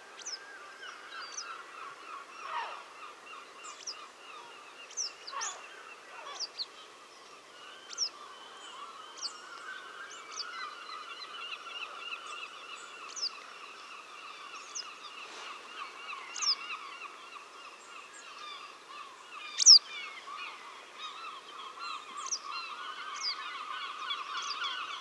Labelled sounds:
Western Yellow Wagtail (Motacilla flava)
- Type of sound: flight call